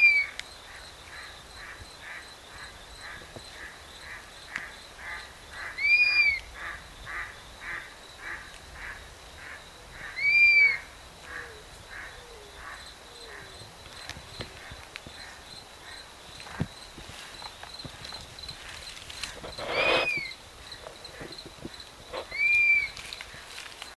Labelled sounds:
Dusky-capped Flycatcher (Myiarchus tuberculifer)
- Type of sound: call